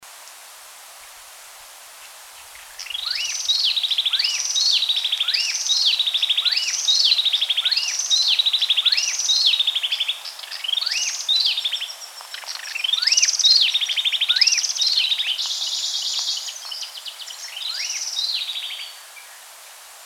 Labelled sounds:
Hunter's Cisticola (Cisticola hunteri)
- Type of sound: song, wing sounds
- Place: Aberdare Forest, Nyeri County, Kenya
- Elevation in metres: 2500
- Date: 1998-10-10 09:57
- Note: Somewhat at a distance